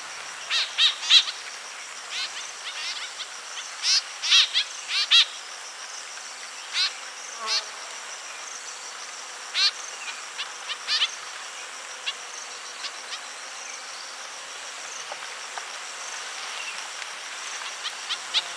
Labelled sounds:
Ashy Woodswallow (Artamus fuscus)